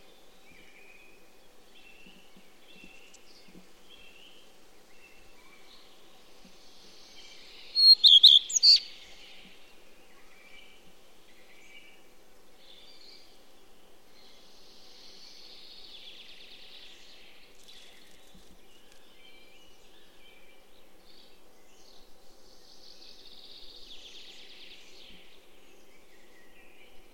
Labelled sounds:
Common Redstart (Phoenicurus phoenicurus)